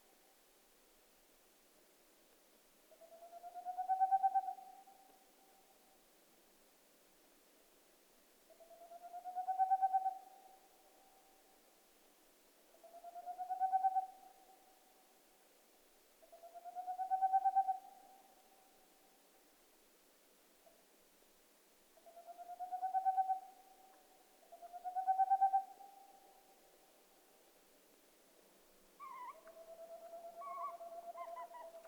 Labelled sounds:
Boreal Owl (Aegolius funereus)